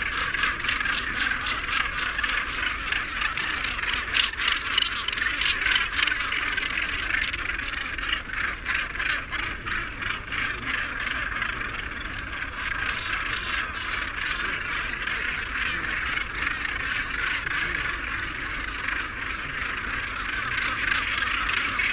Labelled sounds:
Northern Gannet (Morus bassanus)